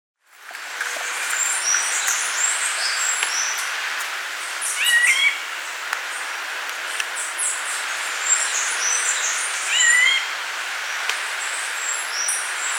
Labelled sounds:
Spectacled Thrush (Turdus nudigenis)
- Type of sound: call
- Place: Blue Waters Inn, Speyside, Tobago, Trinidad & Tobago
- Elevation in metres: 30
- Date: 2019-02-23 05:30